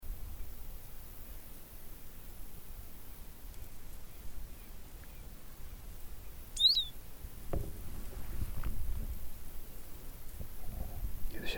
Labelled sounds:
Ibera Seedeater (Sporophila digiacomoi)
- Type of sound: call, song
- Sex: male
- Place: Estancia San Alonso (CLT), Corrientes, Argentina
- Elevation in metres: 60
- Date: 2011-02-11 10:00